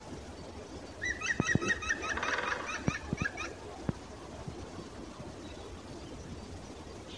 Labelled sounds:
European Green Woodpecker (Picus viridis)
- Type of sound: song
- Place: Tvrđavica, Općina Osijek, Osječko-baranjska županija, Croatia
- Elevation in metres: 80
- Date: 2021-01-28 09:00